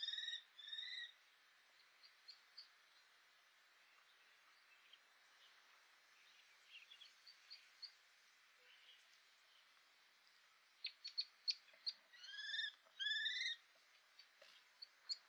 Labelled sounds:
Common Kestrel (Falco tinnunculus)